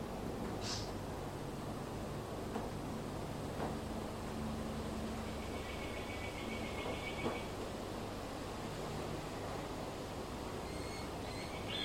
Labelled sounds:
Spectacled Monarch (Symposiachrus trivirgatus)
- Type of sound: call